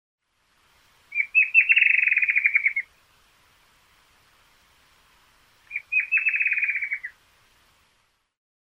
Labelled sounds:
Rufous-margined Antwren (Herpsilochmus rufimarginatus)
- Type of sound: song
- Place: Yacutinga Lodge, Andresito, Misiones, Argentina